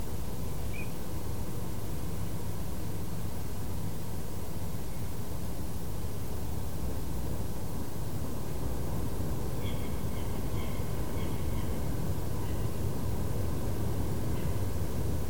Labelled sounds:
Eurasian Teal (Anas crecca)
- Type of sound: flight call
- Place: Amersfoort, Graaf Janlaan, Utrecht, Netherlands
- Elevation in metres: 10
- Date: 2019-03-25 04:10